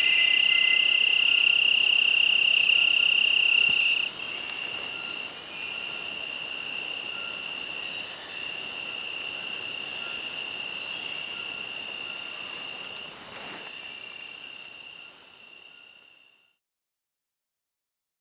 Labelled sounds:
Rusty Tinamou (Crypturellus brevirostris)
- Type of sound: song